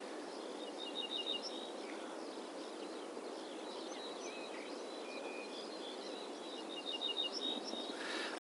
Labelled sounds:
Ortolan Bunting (Emberiza hortulana)
- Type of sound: song
- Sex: male
- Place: Viguzzolo, Provincia di Alessandria, Piemonte, Italy
- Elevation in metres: 130
- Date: 2018-06-12 08:30